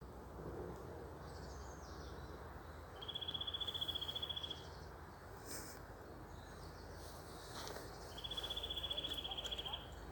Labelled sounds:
Eurasian Nuthatch (Sitta europaea)
- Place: Great Britain (near Sheffield), South Yorkshire, England, United Kingdom
- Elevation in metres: 130
- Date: 2020-04-03 14:30
- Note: Apologies if quality is low - my first upload! Recorded in woodland. Was also heard in same place in previous week. Went on for several minutes without altering. Identitiy unknown as I'm a relative newcomer to birding and couldn't identify after trawling through common British birdcall recordings. Any help appreciated!